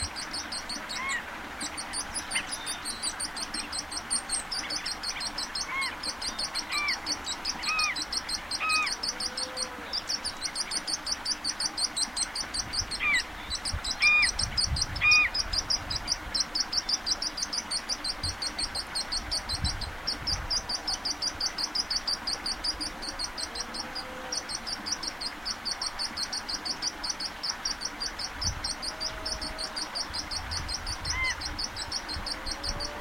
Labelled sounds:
Thorn-tailed Rayadito (Aphrastura spinicauda)
- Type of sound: call